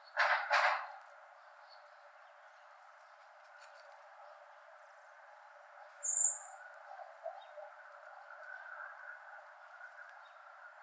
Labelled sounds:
Common Blackbird (Turdus merula)